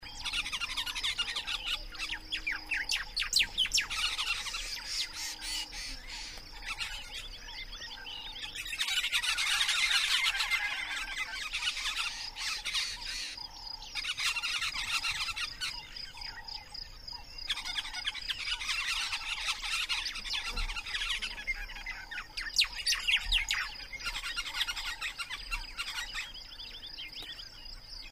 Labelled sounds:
Red-billed Buffalo Weaver (Bubalornis niger)
- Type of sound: call
- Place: Mashatu Game Reserve, Botswana
- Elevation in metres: 588
- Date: 2009-02-18 07:45